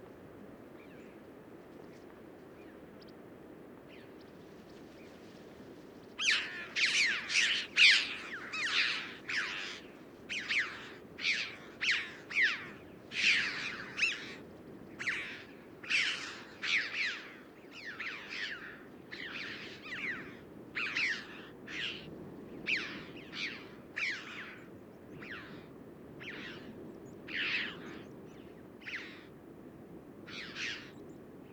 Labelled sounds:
Red-billed Chough (Pyrrhocorax pyrrhocorax)
- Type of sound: flight call